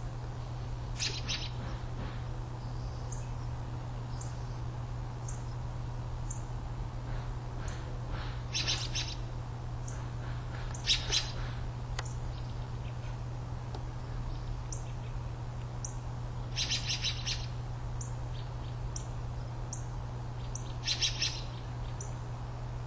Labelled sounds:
American Robin (Turdus migratorius)
- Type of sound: call